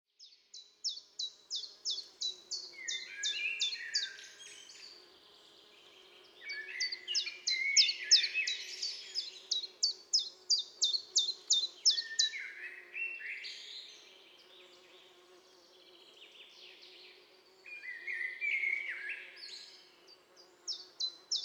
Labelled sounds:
Common Chiffchaff (Phylloscopus collybita)
- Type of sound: song
- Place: Karlsborg, Västergötland, Sweden
- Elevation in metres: 90
- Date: 2015-06-20 14:32